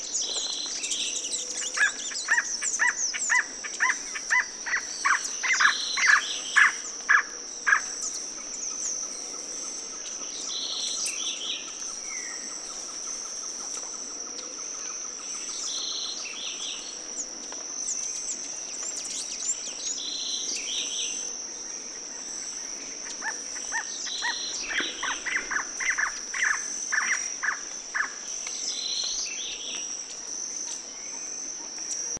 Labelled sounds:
Rio Branco Antbird (Cercomacra carbonaria)
- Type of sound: song